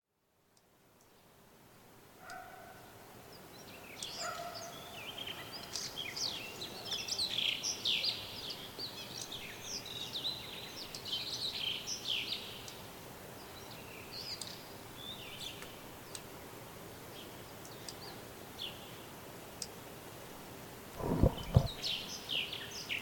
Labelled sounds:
Blue Rock Thrush (Monticola solitarius)
- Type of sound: song
- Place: Fara San Martino, Provincia di Chieti, Abruzzo, Italy
- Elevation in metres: 440
- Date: 2022-08-16 06:00
- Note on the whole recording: Singing among rooftops in the town of Fara